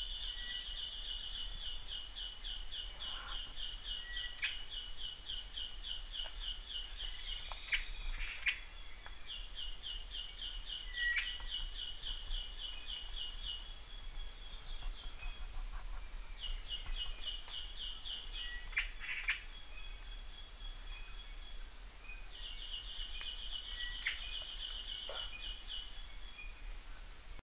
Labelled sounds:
Rwenzori Batis (Batis diops)
- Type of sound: call